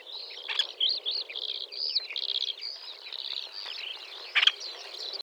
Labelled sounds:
Collared Pratincole (Glareola pratincola)
- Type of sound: call
- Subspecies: pratincola
- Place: Yekpyndy, Kazakhstan
- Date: 2011-05-25